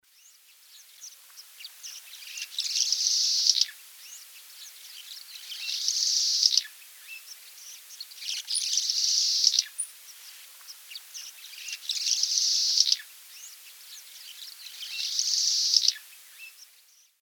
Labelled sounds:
Blue-and-white Swallow (Pygochelidon cyanoleuca)
- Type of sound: song
- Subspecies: cyanoleuca
- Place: Loja: Bosque de Hanne, 2 km WSW Utuana, Ecuador
- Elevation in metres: 2500
- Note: Moore et al. 2013: Bird Sounds of Ecuador DVD Approximately 20 birds perched on wire